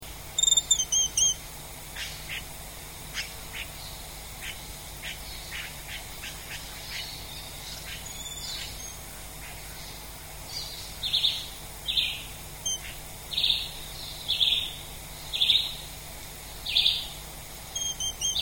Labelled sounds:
Chestnut-crowned Becard (Pachyramphus castaneus)
- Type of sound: call
- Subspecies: castaneus
- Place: Parque do Zizo, Sao Paulo State, Brazil
- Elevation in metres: 630
- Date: 2005-11-29 13:10